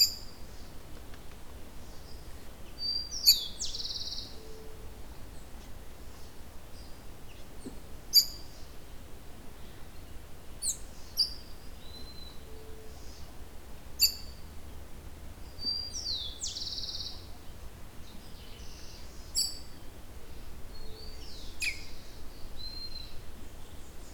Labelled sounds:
Blue-grey Saltator (Saltator coerulescens)
- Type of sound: begging call, call
- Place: Victoria, Entre Ríos, Argentina
- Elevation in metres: 10
- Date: 2022-10-16 09:30
- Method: in the hand
- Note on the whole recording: Se diferencian tres llamados distintos (three differents calls) entre Saltator coerulescens posado en un Salix humboltiana a 2 metros del suelo